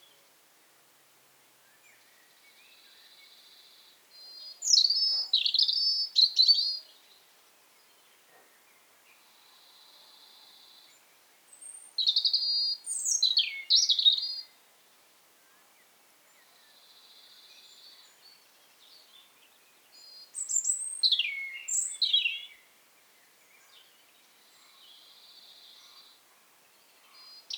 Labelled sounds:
European Robin (Erithacus rubecula)
- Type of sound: song